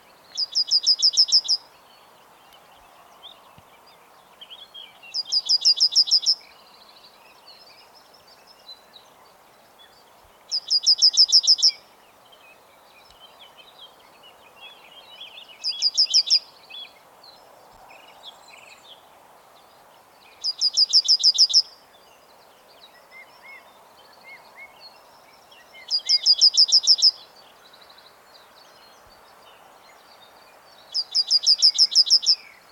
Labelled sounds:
Yellowhammer (Emberiza citrinella)
- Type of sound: song
- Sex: male
- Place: Therwil, Arlesheim, Basel-Landschaft, Switzerland
- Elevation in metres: 320
- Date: 2022-03-23 08:40
- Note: highpass and noise reduction